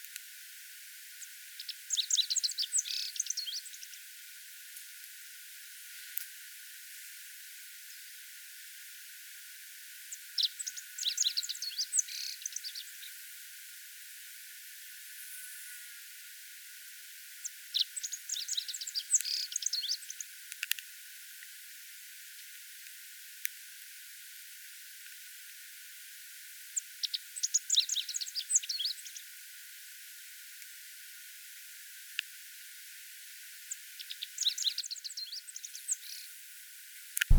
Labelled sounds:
Rock Bunting (Emberiza cia)
- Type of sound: song